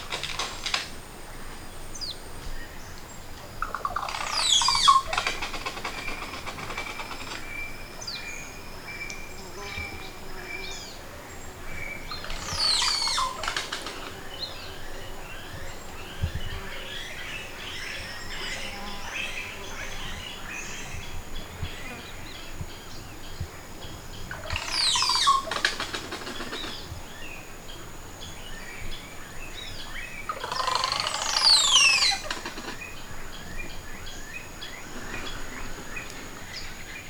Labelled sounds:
Crested Oropendola (Psarocolius decumanus)
- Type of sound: song